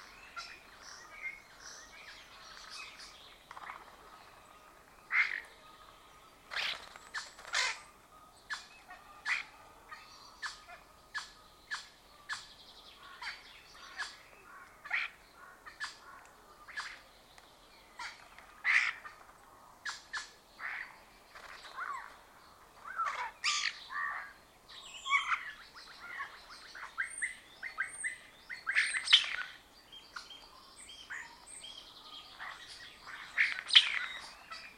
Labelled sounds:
Common Starling (Sturnus vulgaris)
- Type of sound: song